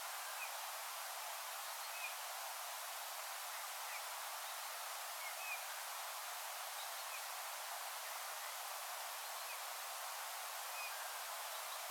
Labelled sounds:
Eurasian Bullfinch (Pyrrhula pyrrhula)
- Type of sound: call